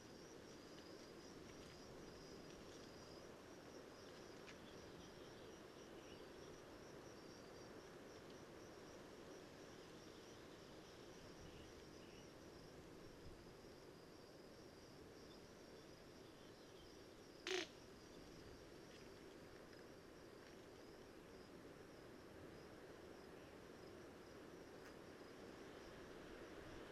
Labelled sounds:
Greater Roadrunner (Geococcyx californianus)